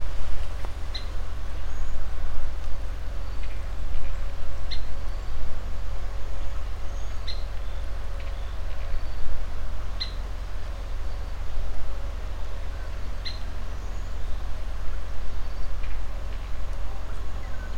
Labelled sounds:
Grey-capped Pygmy Woodpecker (Yungipicus canicapillus)
- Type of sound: call
- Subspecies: kaleensis
- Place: Emei Feng, Fujian, China
- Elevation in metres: 950
- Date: 2017-04-26 13:00